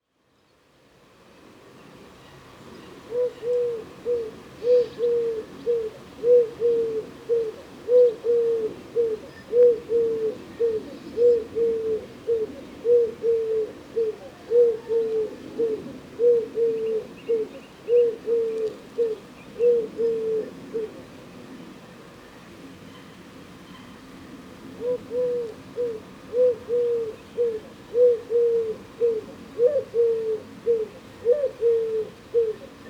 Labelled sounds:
Eurasian Collared Dove (Streptopelia decaocto)
- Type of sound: song
- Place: Bodegraven, Bodegraven-Reeuwijk, Zuid-Holland, Netherlands
- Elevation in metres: 0
- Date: 2023-09-05 23:22